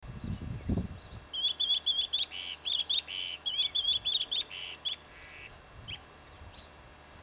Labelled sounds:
Swallow-tailed Bee-eater (Merops hirundineus)
- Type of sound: song
- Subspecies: hirundineus
- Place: Fish River Canyon, Richtersveld National Park, Namibia
- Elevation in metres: 850
- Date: 2007-01-25 17:30
- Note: Singing from an exposed branch just before flying away